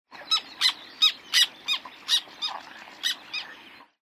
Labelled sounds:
Black Tern (Chlidonias niger)
- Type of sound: call, flight call
- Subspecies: niger
- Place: Gmina Puchaczów (near Puchaczów), łęczyński, Lubelskie, Poland
- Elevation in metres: 170
- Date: 2020-05-01 18:00